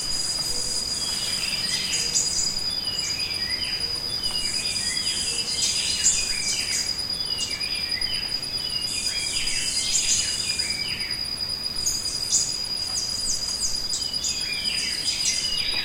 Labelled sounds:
Speckle-breasted Wren (Pheugopedius sclateri)
- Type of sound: duet, song
- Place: Guaduas, Cundinamarca, Colombia
- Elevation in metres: 1400
- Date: 2017-02-13 08:30
- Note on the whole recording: A duet was heard singing on forest edge of premontane forest near a relatively large forest block ( one of few in the region ). Recording distance was 15 meters